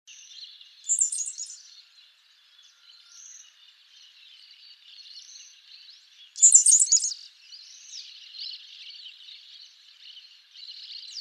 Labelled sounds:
Dull-colored Grassquit (Asemospiza obscura)
- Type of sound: song
- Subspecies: obscura
- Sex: male
- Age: adult
- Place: Reserva Paraba Frente Roja (Armonia), Departamento de Cochabamba, Bolivia
- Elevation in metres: 1500
- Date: 2021-11-21 05:29
- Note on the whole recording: not seen; interval shortened at 0:18 for more songs from another recording five minutes later, probably but not necessarily the same bird, again not seen